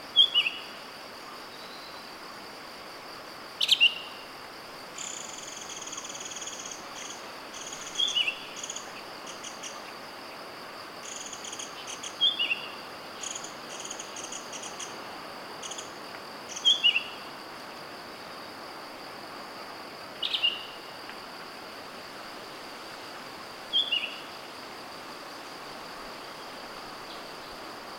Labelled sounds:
Striated Bulbul (Alcurus striatus)
- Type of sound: song